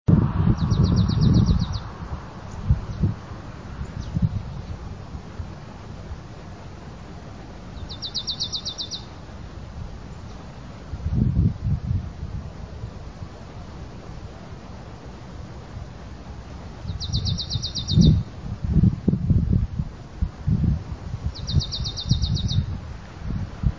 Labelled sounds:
Marsh Tit (Poecile palustris)
- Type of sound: song
- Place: Kholm, Kholmsky District, Novgorodskaya oblast', Russian Federation
- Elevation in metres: 60
- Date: 2022-04-19 13:18